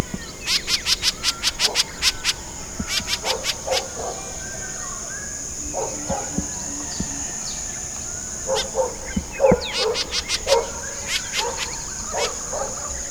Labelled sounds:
White-breasted Woodswallow (Artamus leucorynchus)
- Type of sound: flight call
- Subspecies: leucorynchus
- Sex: female, male
- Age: adult
- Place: Kinabatangan District (near Kinabatangan), Bahagian Sandakan, Sabah, Malaysia
- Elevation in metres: 10
- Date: 2022-05-27 07:00